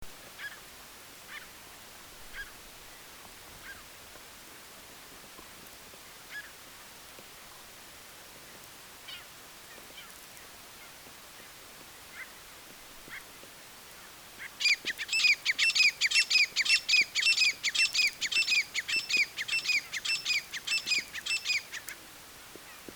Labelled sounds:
Grey Francolin (Ortygornis pondicerianus)
- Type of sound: song
- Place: saldipoad amreli gujarat india, India
- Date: 2011-10-04